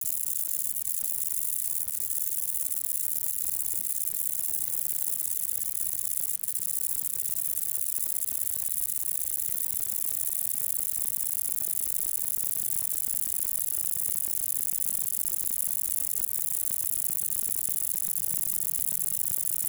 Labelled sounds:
Long-winged Conehead (Conocephalus fuscus)
- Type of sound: calling song, rivalry song
- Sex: male
- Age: adult
- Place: Ooipolder Nijmegen, Netherlands
- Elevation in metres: 10
- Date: 1993-09-27
- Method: studio recording
- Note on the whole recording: 2m, lang aangehouden roep, 22,5°C, setting:10